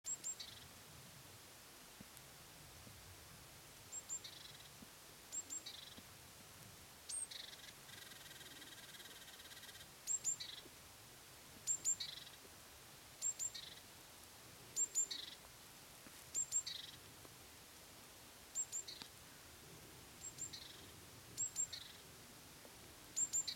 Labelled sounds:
Great Tit (Parus major)
- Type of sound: song
- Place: Torgu Parish, Saaremaa, Estonia
- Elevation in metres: 10
- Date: 2015-02-28 17:30
- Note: Blue Tit-type of mimicking